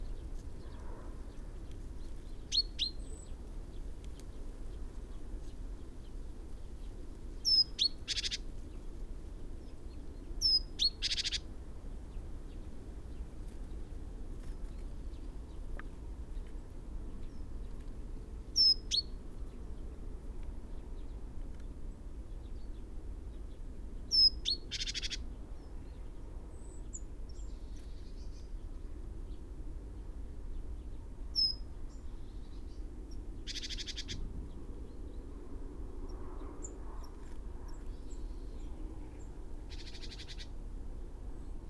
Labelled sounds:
Great Tit (Parus major)
- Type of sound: call
- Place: Ryedale District (near West Lutton), North Yorkshire, England, United Kingdom
- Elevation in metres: 90
- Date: 2013-12-06 08:12